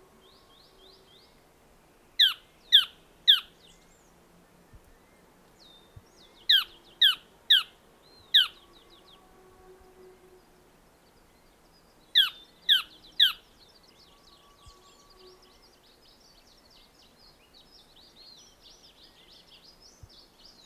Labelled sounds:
Tschudi's Tapaculo (Scytalopus acutirostris)
- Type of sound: call